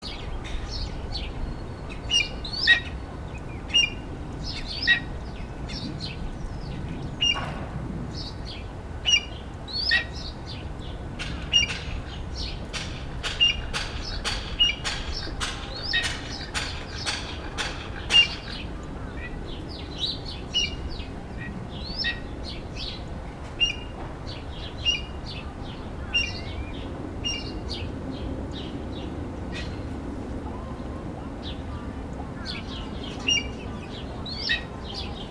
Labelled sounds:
Blue Jay (Cyanocitta cristata)
- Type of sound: call, song
- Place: Oyster Bay (near Lattingtown), Nassau, New York, United States
- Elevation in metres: 10
- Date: 2015-03-12 08:30